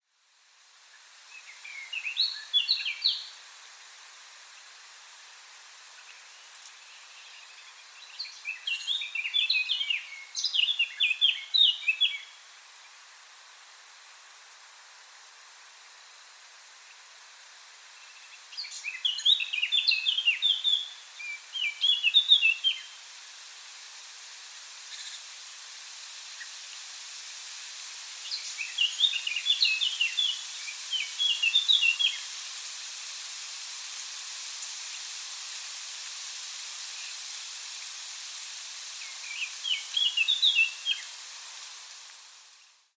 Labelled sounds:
Eurasian Blackcap (Sylvia atricapilla)
- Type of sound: song
- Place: Estuário do Âncora, Caminha, Viana do Castelo, Portugal
- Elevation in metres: 0
- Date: 2022-07-24 18:12